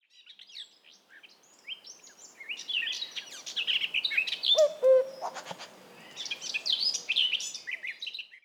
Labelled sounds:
Common Cuckoo (Cuculus canorus)
- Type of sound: flight call, song
- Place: ROD Browarnik (near Tychy), Tychy, śląskie, Poland
- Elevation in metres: 260
- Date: 2022-05-15 08:30
- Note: The edge of a mixt forest, ME 66, Tascam DR-100 MK III